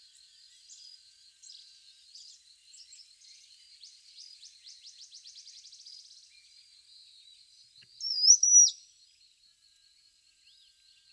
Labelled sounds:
Greenish Elaenia (Myiopagis viridicata)
- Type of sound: song